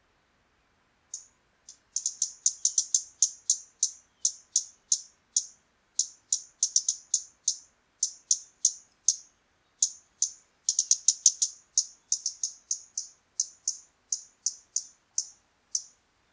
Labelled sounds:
Scarlet-backed Flowerpecker (Dicaeum cruentatum)
- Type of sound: call
- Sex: male
- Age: adult
- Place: Benchakitti Park (near Bangkok), Khlong Toei, Krung Thep Maha Nakhon, Thailand
- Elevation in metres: 0
- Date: 2023-11-21 12:49